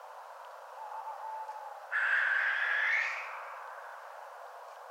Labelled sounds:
Western Barn Owl (Tyto alba)
- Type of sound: call
- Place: Arrondissement de Compiègne (near Candor), Oise, Hauts-de-France, France
- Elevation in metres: 70
- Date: 2022-10-03 21:07
- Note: Nocmig : enregistreur Zoom H5, micros omnidirectionnels (stéréo), high pass filter 1000 Hz Habitat : village, openfields, boisements SNR : 29 dB (ISO/ITU)